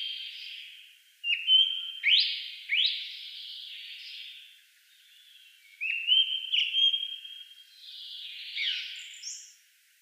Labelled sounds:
Song Thrush (Turdus philomelos)
- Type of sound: song